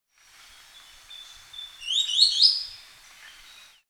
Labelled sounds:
Wedge-billed Woodcreeper (Glyphorynchus spirurus)